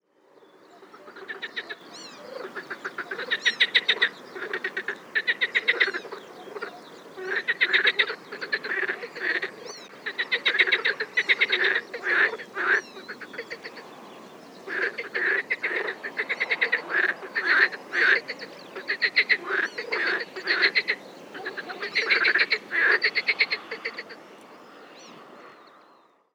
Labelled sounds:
Balkan frog (Pelophylax kurtmuelleri)
- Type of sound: advertisement call
- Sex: male
- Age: adult
- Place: Daviaud - Marais Neuf, France
- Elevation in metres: 0
- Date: 2022-04-22 16:34
- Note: Wind effects